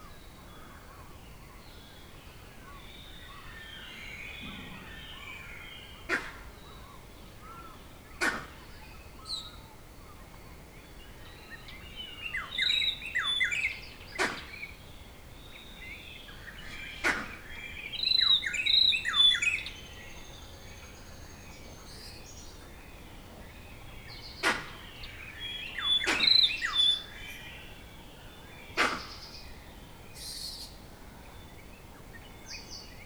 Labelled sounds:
White-browed Robin-Chat (Cossypha heuglini)